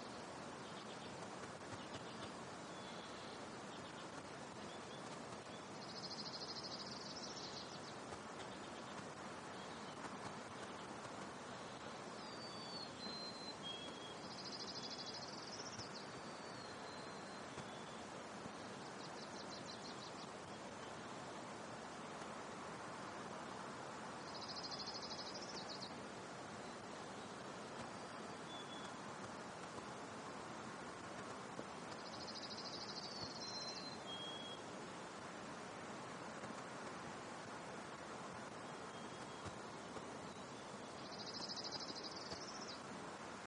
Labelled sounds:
Orange-crowned Warbler (Leiothlypis celata)
- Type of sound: song